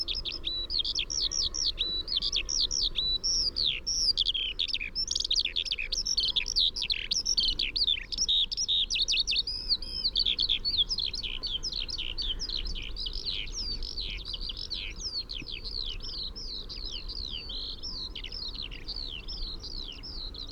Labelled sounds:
Eurasian Skylark (Alauda arvensis)
- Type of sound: song
- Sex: male
- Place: Ryedale District (near Helperthorpe), North Yorkshire, England, United Kingdom
- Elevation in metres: 80
- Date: 2009-04-01